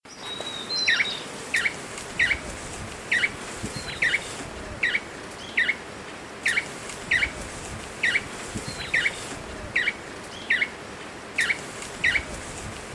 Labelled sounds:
Northern White-fringed Antwren (Formicivora intermedia)
- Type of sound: call
- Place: Los Llanos, Apure, Venezuela
- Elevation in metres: 90
- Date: 2005-03-11 00:00
- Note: FEMALE